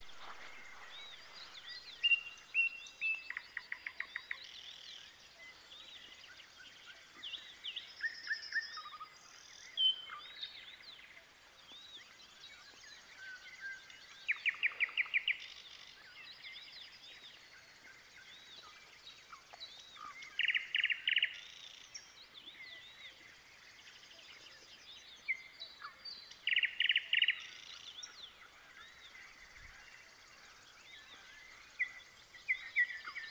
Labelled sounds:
Thrush Nightingale (Luscinia luscinia)
- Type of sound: song
- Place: Poretskiy rayon, Chuvashia, Russian Federation
- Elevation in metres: 90
- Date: 2013-06-09 06:00